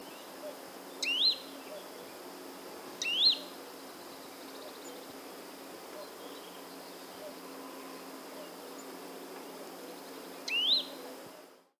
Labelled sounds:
Western Bonelli's Warbler (Phylloscopus bonelli)
- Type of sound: call
- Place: Leuk, Leuk, Wallis, Switzerland
- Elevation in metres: 1000
- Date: 2018-05-06 10:00